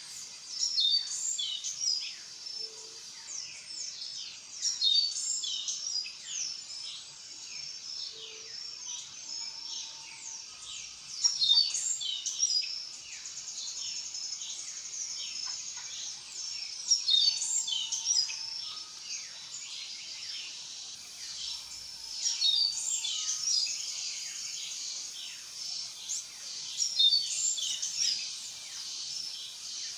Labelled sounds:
Orange-billed Nightingale-Thrush (Catharus aurantiirostris)
- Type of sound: song